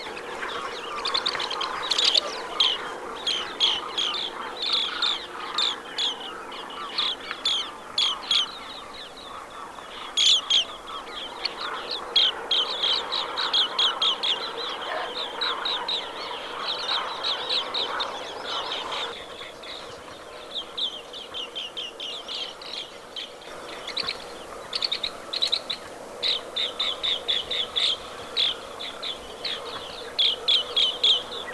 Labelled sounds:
Asian Green Bee-eater (Merops orientalis)
- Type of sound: call
- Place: Rann Riders, India
- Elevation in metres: 30
- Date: 2012-02-25 07:30